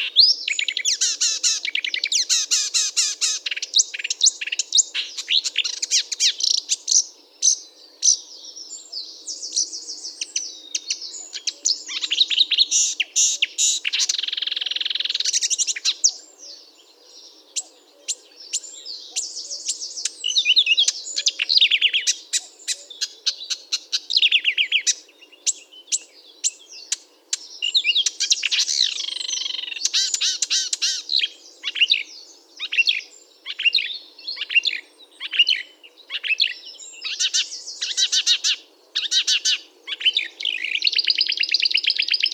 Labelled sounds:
Marsh Warbler (Acrocephalus palustris)
- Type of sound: song